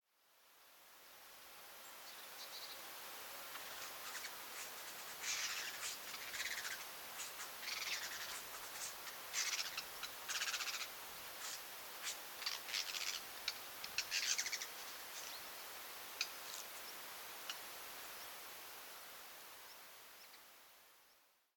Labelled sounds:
Black Redstart (Phoenicurus ochruros)
- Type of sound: call
- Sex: male
- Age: adult
- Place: Valle del Guadiato (near Villaviciosa de Córdoba), Córdoba, Andalucía, Spain
- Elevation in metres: 320
- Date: 2023-12-21
- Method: in the hand